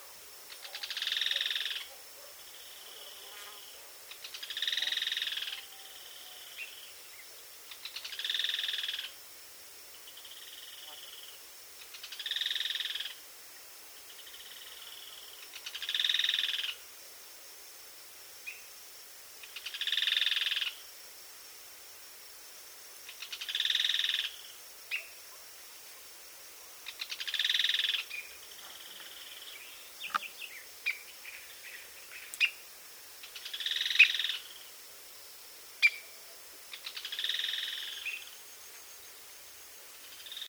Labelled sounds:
Yellow-chinned Spinetail (Certhiaxis cinnamomeus)
- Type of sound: song